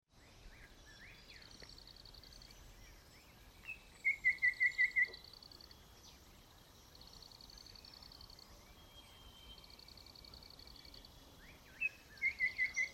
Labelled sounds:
Golden Babbler (Cyanoderma chrysaeum)
- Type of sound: call
- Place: Lava, Darjeeling, West Bengal, India
- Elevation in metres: 2100
- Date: 2016-05-21 07:35